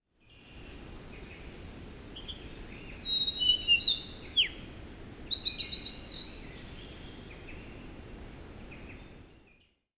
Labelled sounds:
Scrubtit (Acanthornis magna)
- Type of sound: song
- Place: Mount Field National Park (near Mount Field), Tasmania, Australia
- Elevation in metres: 460
- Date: 2014-11-21 07:30